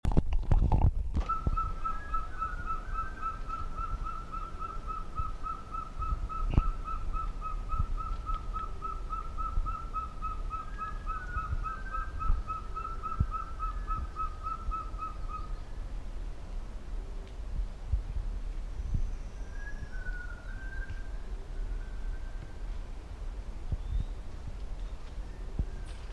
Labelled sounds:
Andean Pygmy Owl (Glaucidium jardinii)
- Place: PNN Chicaque, vereda Fute, Colombia
- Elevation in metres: 2538
- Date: 2000-05-31